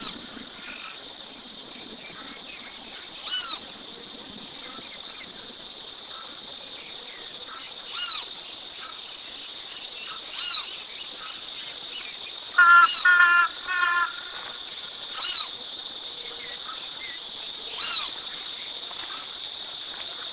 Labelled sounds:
Sharp-tailed Ibis (Cercibis oxycerca)
- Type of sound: song
- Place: Llanos - Hato El Cedral, Venezuela
- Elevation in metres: 50